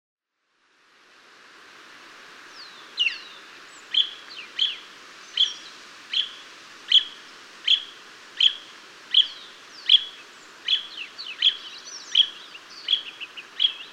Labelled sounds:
Lesser Honeyguide (Indicator minor)
- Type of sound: song
- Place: Mutinondo Wilderness area, Northern Province, Zambia
- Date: 2016-09-13 09:30